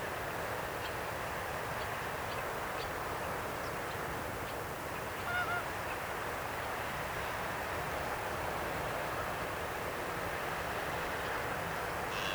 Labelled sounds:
Slender-billed Gull (Chroicocephalus genei)